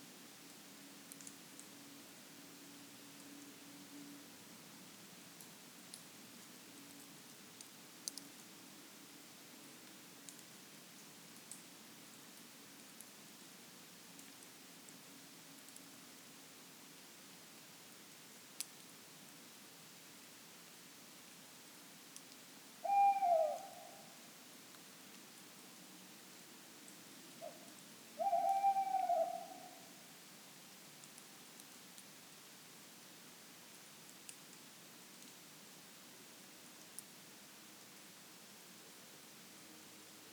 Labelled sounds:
Tawny Owl (Strix aluco)
- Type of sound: song